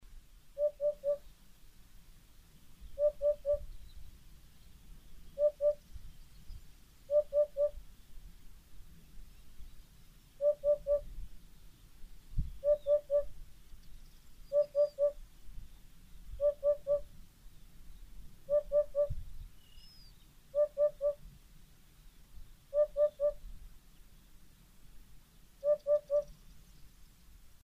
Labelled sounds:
Eurasian Hoopoe (Upupa epops)
- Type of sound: song
- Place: Brandenburg (near Jänschwalde), Krosno Odrzańskie County, Brandenburg, Germany
- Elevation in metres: 70
- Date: 2017-06-08 06:30